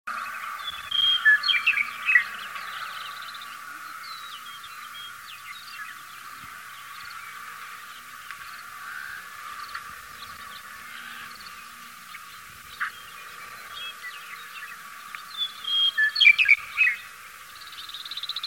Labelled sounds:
Western Meadowlark (Sturnella neglecta)
- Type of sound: song
- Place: Presa Penasquita, Sierra Madre Occidental, near Madera, Chihuahua, Mexico
- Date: 2006-07-17